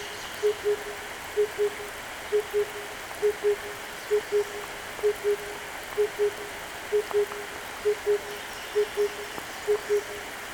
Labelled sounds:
Oriental Cuckoo (Cuculus optatus)
- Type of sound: song